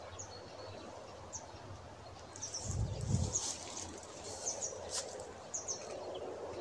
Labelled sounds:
Grey Wagtail (Motacilla cinerea)
- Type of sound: flight call
- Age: adult
- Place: Kupina, Općina Oprisavci, Brodsko-posavska županija, Croatia
- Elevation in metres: 80
- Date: 2021-10-09 09:00
- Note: two birds flying over, direction S